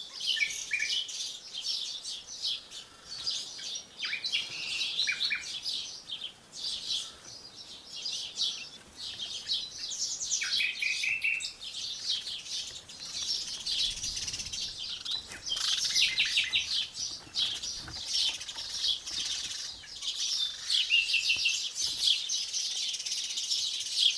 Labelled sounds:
House Sparrow (Passer domesticus)